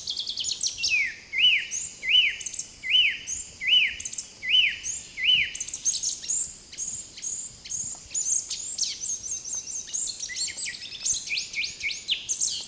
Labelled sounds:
Ochre-breasted Tanager (Chlorothraupis stolzmanni)
- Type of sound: song